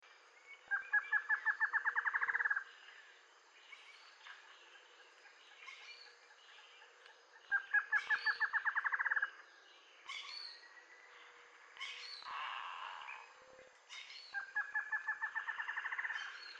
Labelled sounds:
Bolivian Slaty Antshrike (Thamnophilus sticturus)
- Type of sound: song
- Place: RN Chuchini, Beni Department, Bolivia
- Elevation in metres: 150
- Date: 2021-11-10 06:19